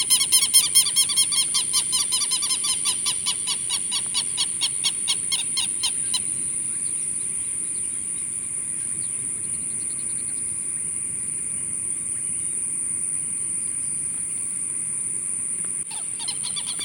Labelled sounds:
Southern Lapwing (Vanellus chilensis)
- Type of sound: call